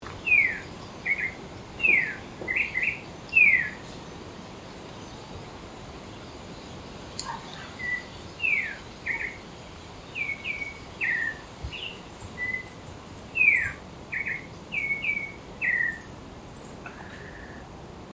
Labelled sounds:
White-chinned Thrush (Turdus aurantius)
- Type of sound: song
- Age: adult
- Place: Hotel Mockingbird Hill, Drapers, Portland Parish, Jamaica
- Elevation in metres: 130
- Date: 2024-02-10 17:00
- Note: About 10m away on forested grounds of hotel